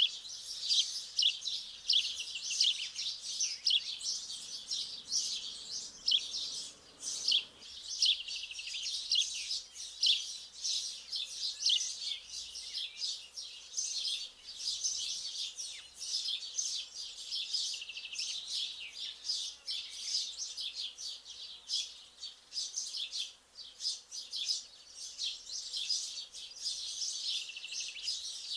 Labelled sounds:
House Sparrow (Passer domesticus)